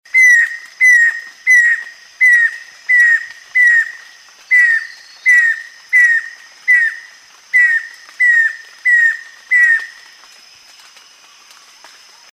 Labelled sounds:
Black-throated Wren-Babbler (Turdinus atrigularis)
- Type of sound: call
- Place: Borneo Rainforest Lodge, Danum Valley, Sabah, Malaysia
- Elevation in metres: 150
- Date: 2008-06-20